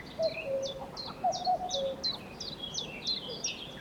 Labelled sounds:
Common Cuckoo (Cuculus canorus)
- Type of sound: call, song
- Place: Dahme-Spreewald (near Groß Köris), Brandenburg, Germany
- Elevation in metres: 40
- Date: 2018-06-30 09:00